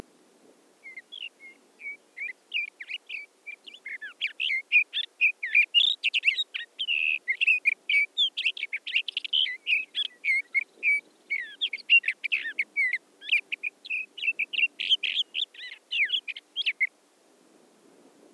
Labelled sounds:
Sage Thrasher (Oreoscoptes montanus)
- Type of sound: song
- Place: Mack, Mesa County, Colorado, United States
- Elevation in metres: 1500
- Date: 2007-04-07 11:30